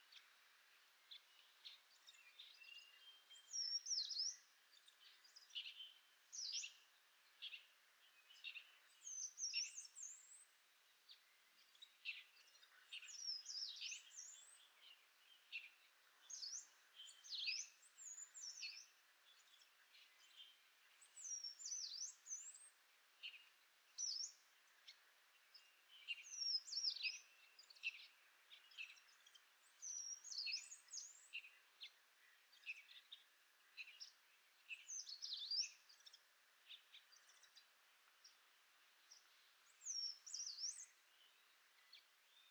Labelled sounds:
Yellow-browed Warbler (Phylloscopus inornatus)
- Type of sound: song